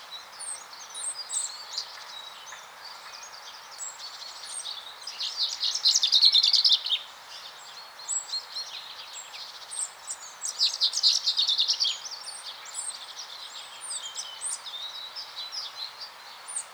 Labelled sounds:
Common Chaffinch (Fringilla coelebs)
- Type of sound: song